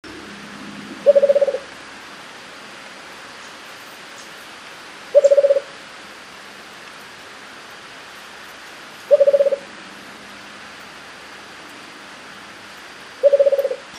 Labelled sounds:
Rufous-capped Motmot (Baryphthengus ruficapillus)
- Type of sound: song
- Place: Tabapuã, Cocalzinho de Goiás, Goiás, Brazil
- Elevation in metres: 1100
- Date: 2017-07-20 10:00